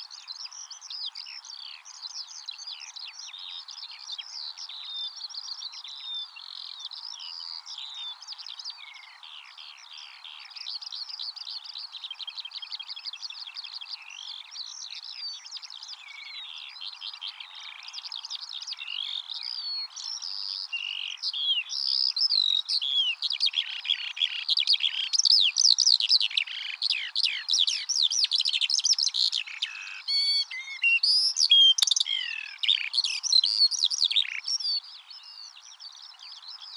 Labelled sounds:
Eurasian Skylark (Alauda arvensis)
- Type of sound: song